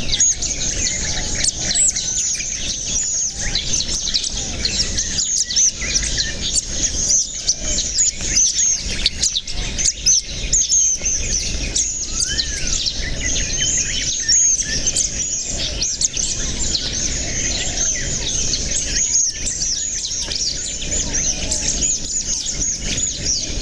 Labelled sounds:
Striped Flowerpecker (Dicaeum aeruginosum)
- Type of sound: call